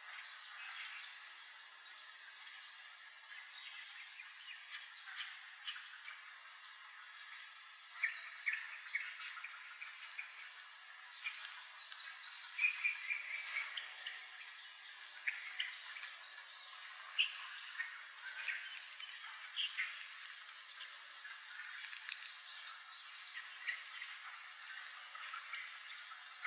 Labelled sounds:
Eyebrowed Thrush (Turdus obscurus)